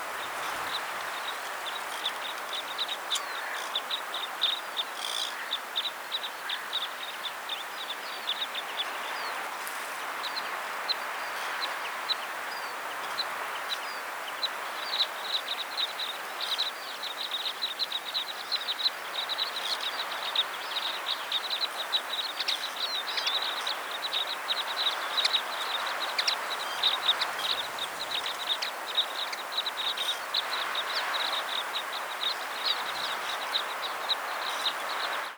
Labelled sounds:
Red Crossbill (Loxia curvirostra)
- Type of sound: flight call